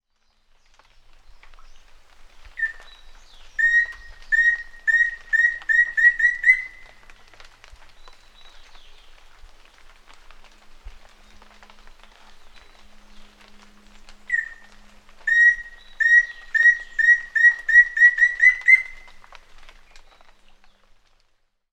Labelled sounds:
Chestnut-naped Antpitta (Grallaria nuchalis)
- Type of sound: song
- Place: Alto de Ventanas, Colombia
- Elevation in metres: 2900